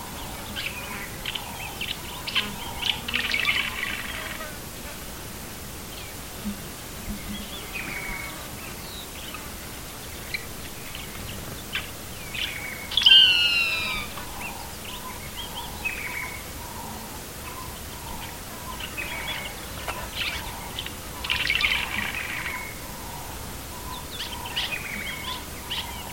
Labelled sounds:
Greater Striped Swallow (Cecropis cucullata)
- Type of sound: call